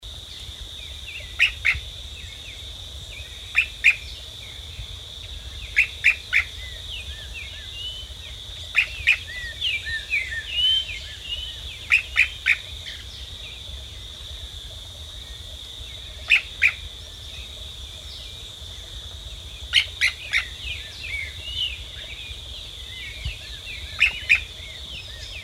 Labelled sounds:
Maranon Crescentchest (Melanopareia maranonica)
- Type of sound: call
- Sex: female
- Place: Zamora-Chinchipe: SE Zumba: turnoff to Chito on La Chonta - El Chorro road, Ecuador
- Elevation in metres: 1150
- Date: 2003-02-08 13:45